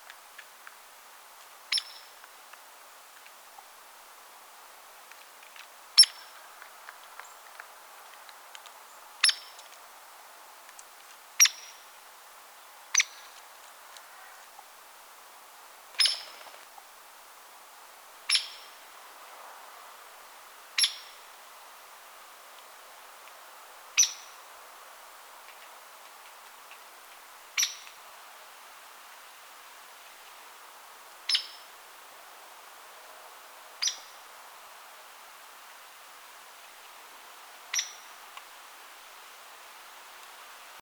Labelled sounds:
Hairy Woodpecker (Leuconotopicus villosus)
- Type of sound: call